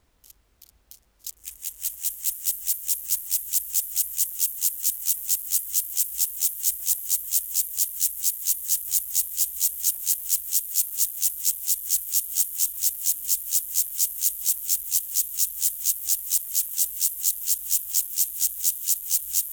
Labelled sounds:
Gomphocerus sibiricus